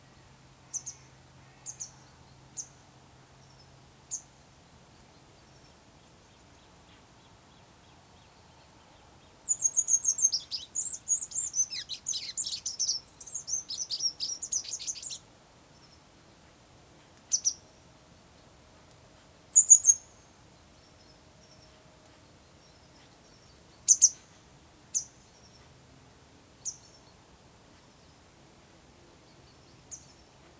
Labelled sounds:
Grey Wagtail (Motacilla cinerea)
- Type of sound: call, song, subsong
- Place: Suedsee, Laupheim, Biberach, Tübingen, Baden-Württemberg, Germany
- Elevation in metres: 500
- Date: 2023-09-09 09:00